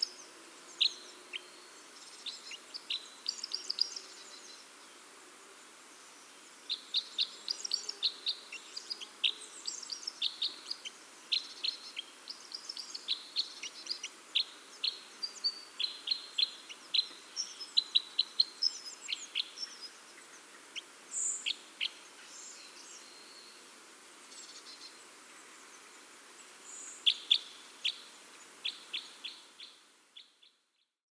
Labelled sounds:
Red Crossbill (Loxia curvirostra)